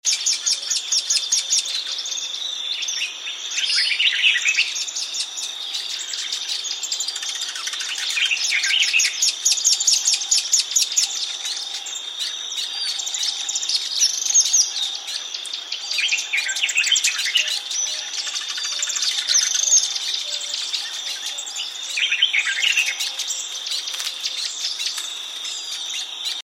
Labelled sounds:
Thick-billed Weaver (Amblyospiza albifrons)
- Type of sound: song
- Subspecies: maxima
- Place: Popa Falls, Namibia
- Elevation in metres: 1000
- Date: 2009-11-22 7:09